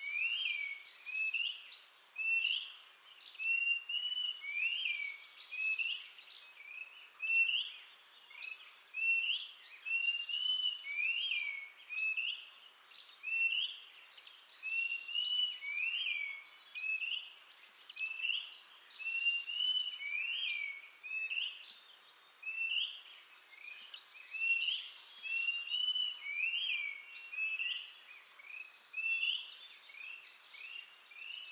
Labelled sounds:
Greater Pewee (Contopus pertinax)
- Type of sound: dawn song